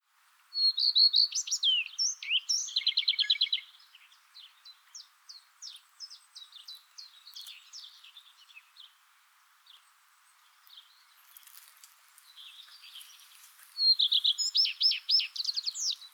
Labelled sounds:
Common Redstart (Phoenicurus phoenicurus)
- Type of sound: song
- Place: Main-Kinzig-Kreis (near Maintal), Darmstadt, Hessen, Germany
- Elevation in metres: 150
- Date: 2021-06-01 15:00